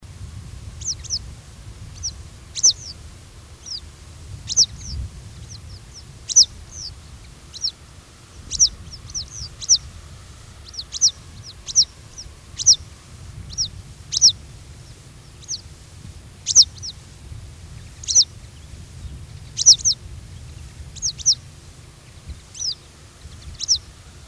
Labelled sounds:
Western Yellow Wagtail (Motacilla flava)
- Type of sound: call
- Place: Keldsnor, Denmark
- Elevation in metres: 1
- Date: 1986-08-09
- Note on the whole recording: Tape ref. B_342-358